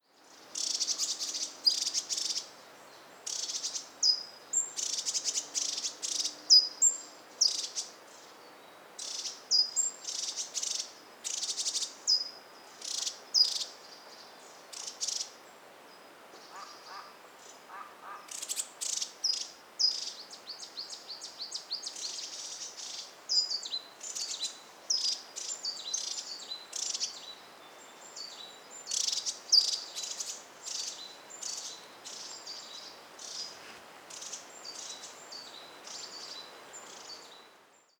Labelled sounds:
Coal Tit (Periparus ater)
- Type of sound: call
- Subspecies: ledouci
- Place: Ain Soltane, Ghardimaou, Jendouba, Tunisia
- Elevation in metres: 900
- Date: 2016-02-23 17:55